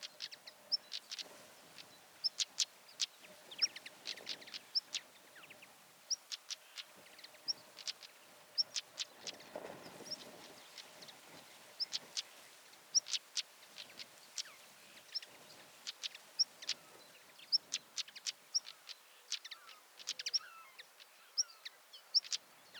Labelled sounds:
European Stonechat (Saxicola rubicola)
- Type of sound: alarm call